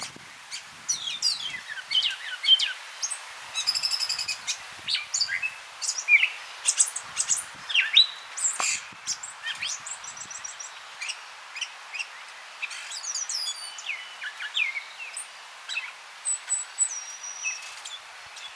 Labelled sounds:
Grey Catbird (Dumetella carolinensis)
- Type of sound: song
- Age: adult
- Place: Cape Cod (near Barnstable), Barnstable County, Massachusetts, United States
- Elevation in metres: 0
- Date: 2023-05-29 16:30